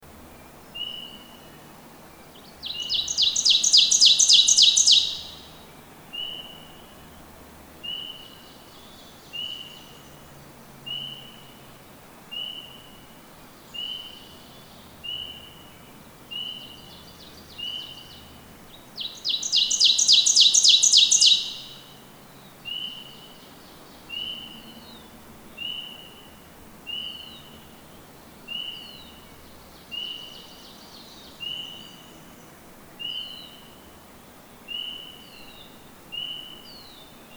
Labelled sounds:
Ovenbird (Seiurus aurocapilla)
- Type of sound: song
- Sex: male
- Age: adult
- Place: Lancy Brook Wetlands Brookline / Mason, Hillsborough County, New Hampshire, United States
- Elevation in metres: 110
- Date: 2019-05-07 09:30